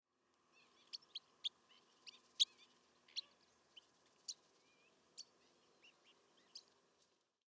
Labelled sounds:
Sanderling (Calidris alba)
- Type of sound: flight call
- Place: Bajo Guadalquivir (near Farm colony La Algaida), Cádiz, Andalusia, Spain
- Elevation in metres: 0
- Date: 2022-12-29 09:30